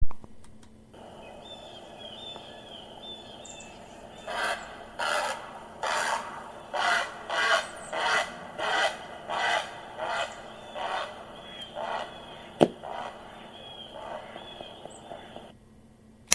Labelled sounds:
Great Blue Heron (Ardea herodias)
- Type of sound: prehistoric
- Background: Blue Jay (Cyanocitta cristata), Mallard (Anas platyrhynchos)
- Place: Blue Marsh Lake Stilling Basin, Berks County, United States
- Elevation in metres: 90
- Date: 2008-04-27 19:08